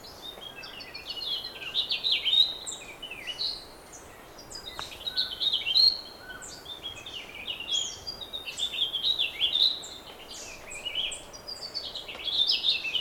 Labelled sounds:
Russet-crowned Warbler (Myiothlypis coronata)